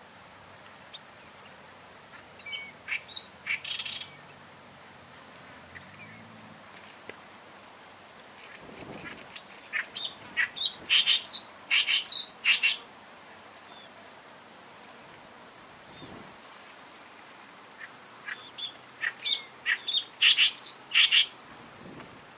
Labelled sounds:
Clamorous Reed Warbler (Acrocephalus stentoreus)
- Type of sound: song